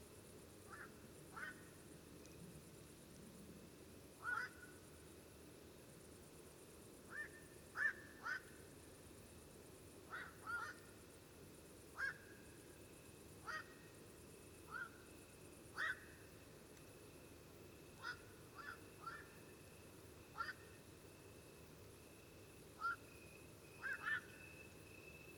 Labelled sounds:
Black-crowned Night Heron (Nycticorax nycticorax)
- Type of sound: nocturnal flight call
- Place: Saint-Junien, Haute-Vienne, Nouvelle-Aquitaine, France
- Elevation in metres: 220
- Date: 2021-09-16 22:33
- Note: 1 vol; 12 minutes continues d'enregistrement !